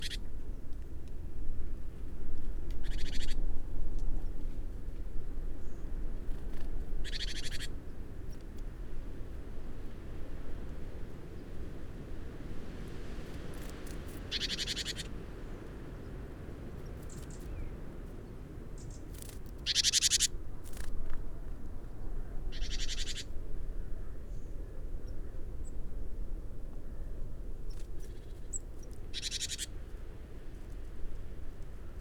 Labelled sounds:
Great Tit (Parus major)
- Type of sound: call
- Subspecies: newtoni
- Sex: male
- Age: adult
- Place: Ryedale District, (near Helperthorpe), North Yorkshire, England, United Kingdom
- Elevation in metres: 80
- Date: 2020-02-04 08:50
- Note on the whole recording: Great tit call ... parabolic ... not filtered ... background noise ... bird foraging